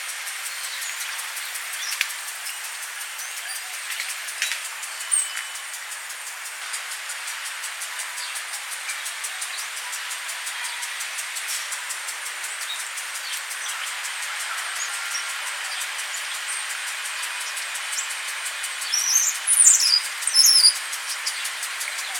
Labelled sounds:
Bronzed Cowbird (Molothrus aeneus)